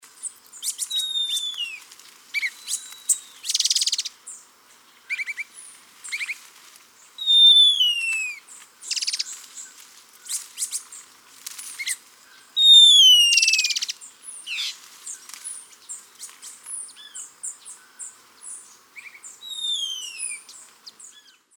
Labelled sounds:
Spot-backed Antshrike (Hypoedaleus guttatus)
- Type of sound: Whistles
- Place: Brazil Perequê - Angra dos Reis - RJ, Brazil
- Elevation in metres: 50
- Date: 2002-08-01 09:39